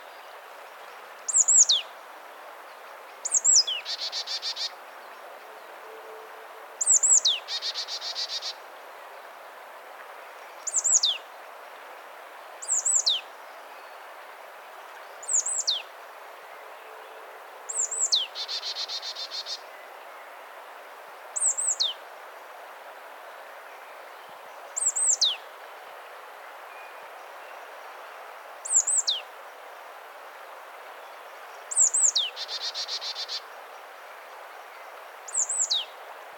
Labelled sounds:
Marsh Tit (Poecile palustris)
- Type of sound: call
- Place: Radelfingen, Aarberg, Bern, Switzerland
- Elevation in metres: 460
- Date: 2021-02-23 17:30